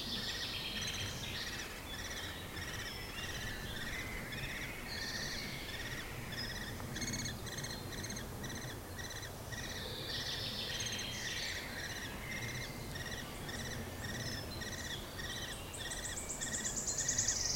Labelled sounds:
Wood Warbler (Phylloscopus sibilatrix)
- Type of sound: song